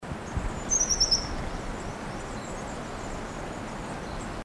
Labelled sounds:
Red-hooded Tanager (Piranga rubriceps)
- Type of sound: song
- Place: Finca La Selva (Quebrada San Jose), sobre Toche, Cajamarca, Tolima, Colombia
- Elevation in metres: 2600
- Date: 1998-07-13 07:15